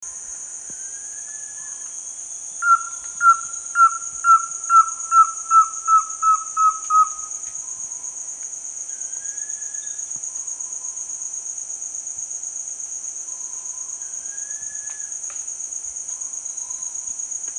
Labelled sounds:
Rusty-belted Tapaculo (Liosceles thoracicus)
- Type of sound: song
- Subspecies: thoracicus
- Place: Rio Chandless - Parque Estadual Chandless, Manoel Urbano - Acre, Brazil
- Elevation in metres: 180
- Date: 2019-05-07 07:00